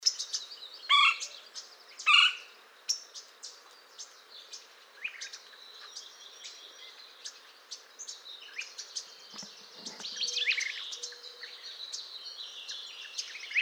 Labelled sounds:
Gila Woodpecker (Melanerpes uropygialis)
- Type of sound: call
- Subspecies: uropygialis
- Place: San Bernardino National Wildlife Refuge, Cochise County, Arizona, United States
- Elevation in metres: 1100
- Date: 2015-04-30 09:25
- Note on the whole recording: a variety of high churring vocalizations,, also some chuffing; some moderate gaps